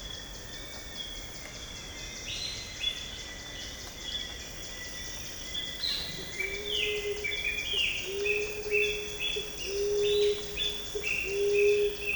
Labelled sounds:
Common Emerald Dove (Chalcophaps indica)
- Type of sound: song